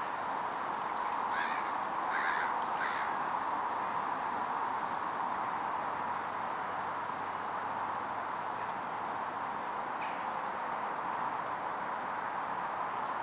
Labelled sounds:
Black-headed Gull (Chroicocephalus ridibundus)